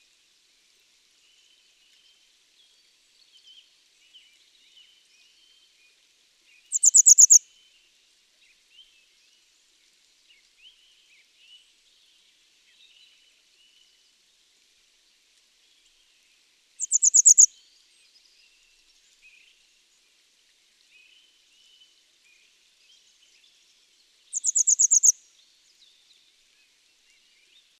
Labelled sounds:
Grey Wagtail (Motacilla cinerea)
- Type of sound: song